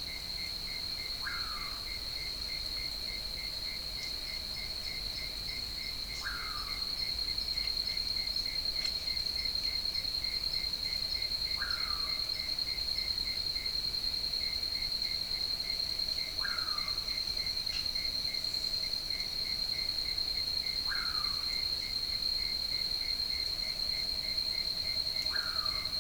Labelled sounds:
Ocellated Poorwill (Nyctiphrynus ocellatus)
- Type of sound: song